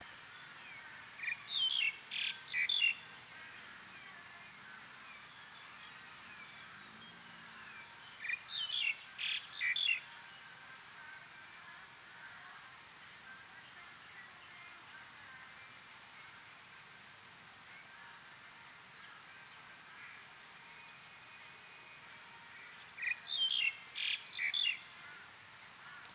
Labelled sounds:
Black-collared Starling (Gracupica nigricollis)
- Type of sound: song
- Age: adult
- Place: Bangkok, Saranrom Palace Park, Thailand
- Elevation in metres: 0
- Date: 2023-02-03 08:34